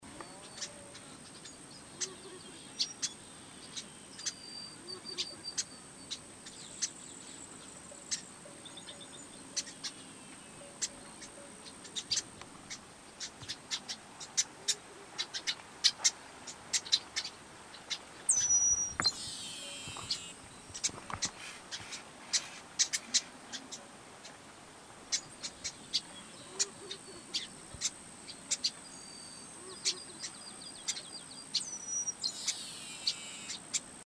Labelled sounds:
Masked Duck (Nomonyx dominicus)
- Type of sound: song
- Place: Arrocera Carlen (Colonia Teresa), San Javier, Santa Fe, Argentina
- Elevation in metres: 70
- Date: 2010-02-19